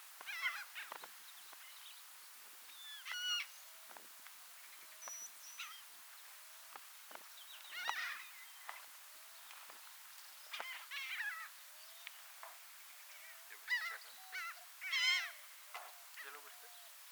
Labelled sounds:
Laughing Gull (Leucophaeus atricilla)
- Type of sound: call, flight call
- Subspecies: megalopterus
- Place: Topolobampo, Ahome, Sinaloa, Mexico
- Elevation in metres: 40
- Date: 2019-08-07 09:00
- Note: con celular moto G5 plus en app Recforge II